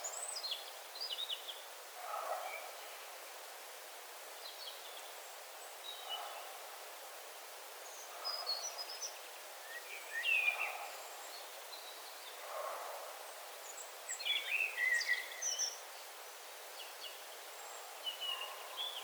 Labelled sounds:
European Robin (Erithacus rubecula)
- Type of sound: song